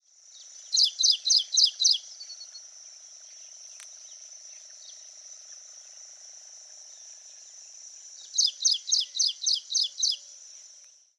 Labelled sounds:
Ashy Prinia (Prinia socialis)
- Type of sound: song
- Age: adult
- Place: Chollangi, East Godavari, Andhra Pradesh, Coringa Wildlife Sanctuary, India
- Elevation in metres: 0
- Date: 2020-02-23 09:00
- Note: Mangrove thicets. Ecotone of mangroves and fish ponds. High-Pass Filter